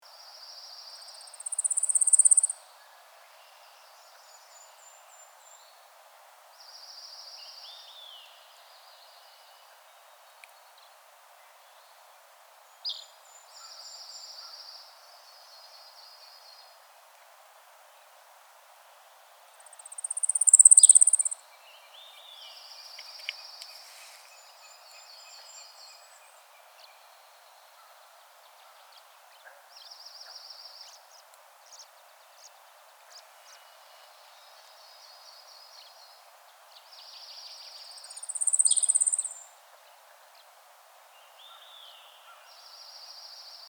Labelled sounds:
Blackpoll Warbler (Setophaga striata)
- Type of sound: song
- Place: East Inlet Road, Coos Co., New Hampshire, United States
- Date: 2008-06-25 04:20